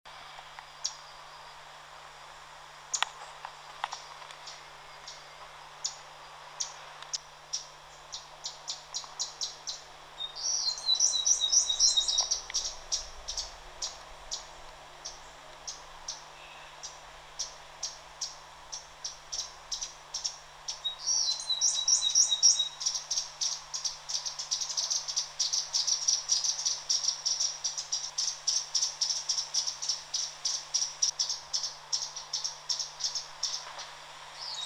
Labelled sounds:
Rodrigues Fody (Foudia flavicans)
- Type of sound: call, song
- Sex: male
- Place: Rodrigues I, Mauritius
- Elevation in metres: 80
- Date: 2002-03-04 11:00